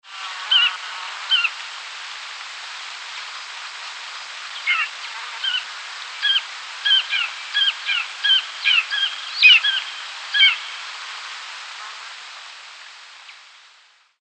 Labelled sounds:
Variable Hawk (Geranoaetus polyosoma)
- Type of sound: song
- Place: Quebrada de Paposo, Antofagasta, II Region, Chile
- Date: 2001-07-23